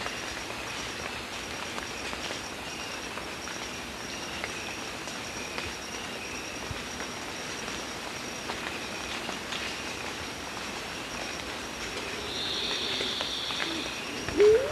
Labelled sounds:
Scaled Pigeon (Patagioenas speciosa)
- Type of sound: song